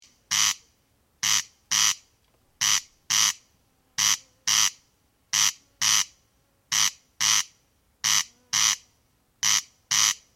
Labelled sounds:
Corn Crake (Crex crex)
- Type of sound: song
- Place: Orzechowka, Biebrza Marshes, Poland
- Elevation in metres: 100
- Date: 2008-06-07 22:40